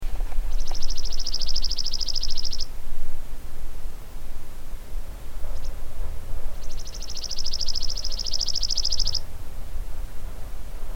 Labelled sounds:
Chipping Sparrow (Spizella passerina)
- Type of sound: song
- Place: Plateau S of Paradox Valley, Montrose County, Colorado, United States
- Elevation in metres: 1900
- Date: 2014-05-21 20:30
- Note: Snippets of song from bird in field of sagebrush encircled by pinyon-juniper. Wind noise below 100Hz filtered